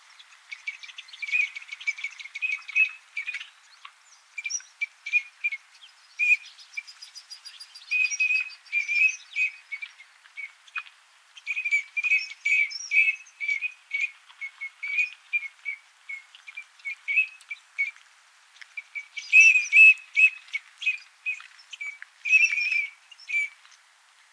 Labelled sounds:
Green-winged Teal (Anas carolinensis)
- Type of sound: Whistle
- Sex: male
- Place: Everett Sewage Treatment Ponds, Snohomish County, Washington, United States
- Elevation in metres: 0
- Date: 2017-02-25 02:00